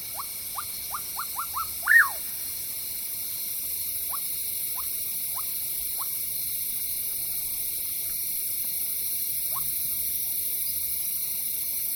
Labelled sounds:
Pauraque (Nyctidromus albicollis)
- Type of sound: call